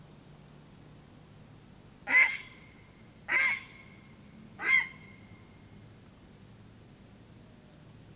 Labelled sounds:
Grey Heron (Ardea cinerea)
- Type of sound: nocturnal flight call
- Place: Ballyvoge, Cork, County Cork, Ireland
- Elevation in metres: 50
- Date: 2022-03-25 03:00